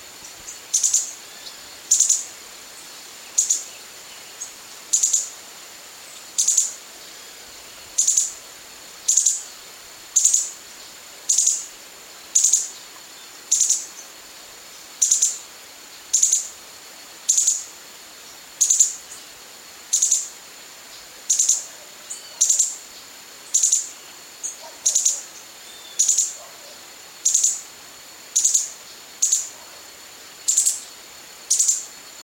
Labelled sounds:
Sharp-tailed Streamcreeper (Lochmias nematura)
- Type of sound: call